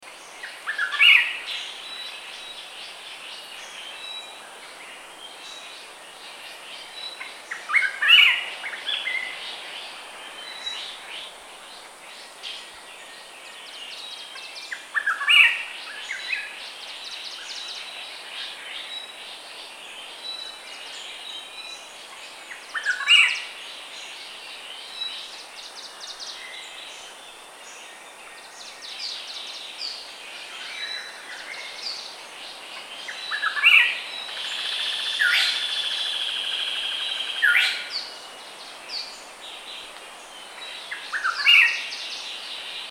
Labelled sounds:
Black-browed Greenbul (Arizelocichla fusciceps)
- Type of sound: song
- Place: Chowo Forest patch, Nyika NP, Malawi
- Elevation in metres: 2200
- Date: 2015-12-02 07:46